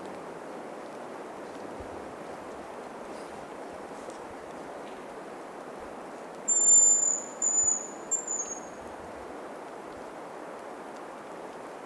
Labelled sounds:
Hazel Grouse (Tetrastes bonasia)
- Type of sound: song